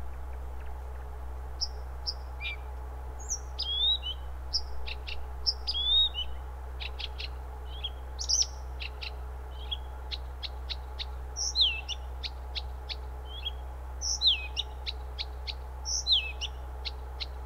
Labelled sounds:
Blyth's Reed Warbler (Acrocephalus dumetorum)